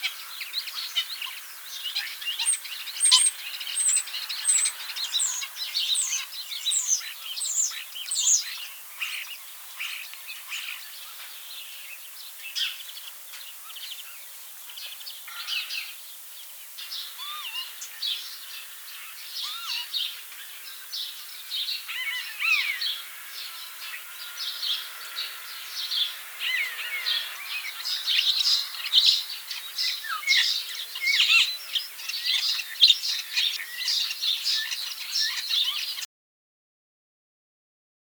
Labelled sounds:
Common Starling (Sturnus vulgaris)